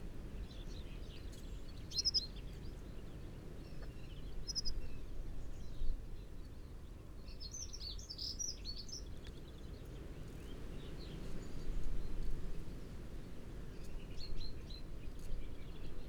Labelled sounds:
Dunnock (Prunella modularis)
- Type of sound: call
- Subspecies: occidentalis
- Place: Ryedale District, (near Helperthorpe), North Yorkshire, England, United Kingdom
- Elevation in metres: 80
- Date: 2021-02-24 07:15